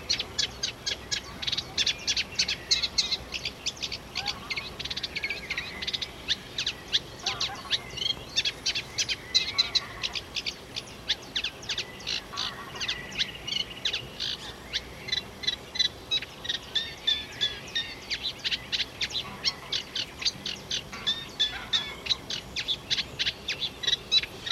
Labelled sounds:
Eurasian Reed Warbler (Acrocephalus scirpaceus)
- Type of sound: song